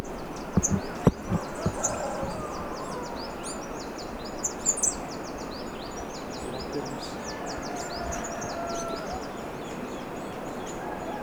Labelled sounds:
Lacrimose Mountain Tanager (Anisognathus lacrymosus)
- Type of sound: call
- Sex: female, male
- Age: adult
- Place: Cresta San Lorenzo, Amazonas, Peru
- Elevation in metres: 3100
- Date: 2022-11-17 07:30